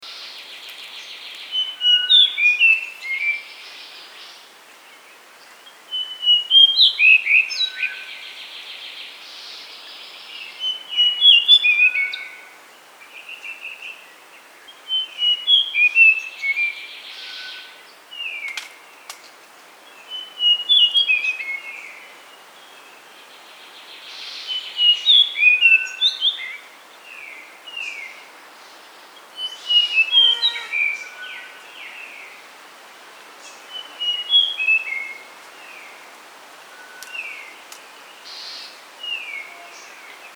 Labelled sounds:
Olive-flanked Ground Robin (Cossypha anomala)
- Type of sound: song
- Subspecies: macclounii
- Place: Chowo Forest patch, Nyika NP, Zambia
- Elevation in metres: 2200
- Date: 2015-11-30 14:41
- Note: Same bird as XC311999